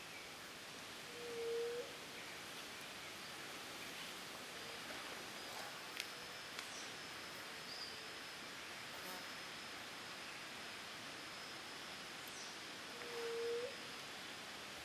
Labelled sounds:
White-tipped Dove (Leptotila verreauxi)
- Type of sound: song
- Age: adult
- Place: Caturaí-Goiás Rio dos peixes, Brazil
- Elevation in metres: 700
- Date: 2023-05-07 9:20
- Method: in the hand